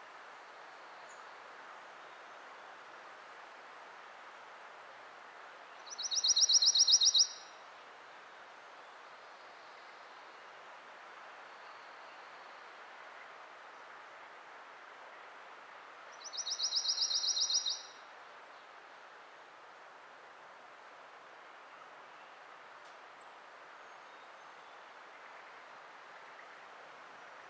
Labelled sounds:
Pine Warbler (Setophaga pinus)
- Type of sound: song